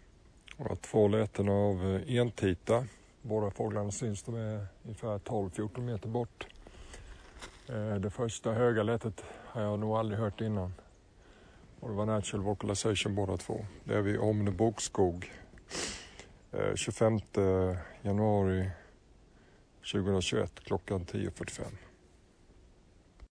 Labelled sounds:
Marsh Tit (Poecile palustris)